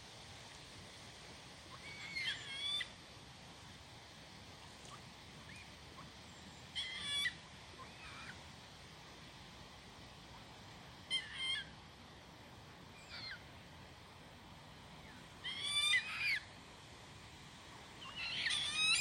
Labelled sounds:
Eurasian Coot (Fulica atra)